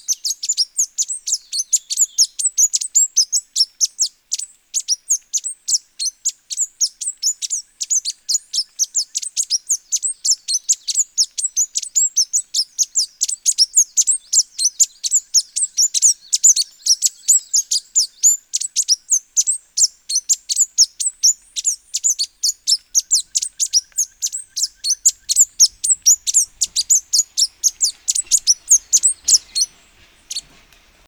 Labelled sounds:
Plushcap (Catamblyrhynchus diadema)
- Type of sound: song